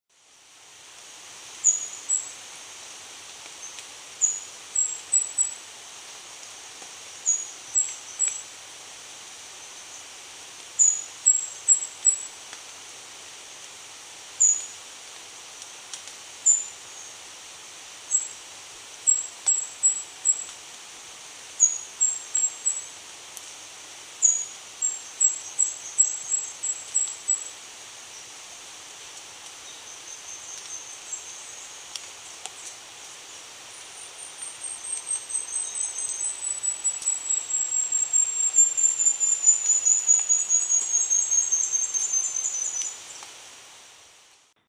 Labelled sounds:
Indigo Flowerpiercer (Diglossa indigotica)
- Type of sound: call, song
- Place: Esmeraldas: El Cristal Alto, Río Pachamama valley, Ecuador
- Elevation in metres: 1250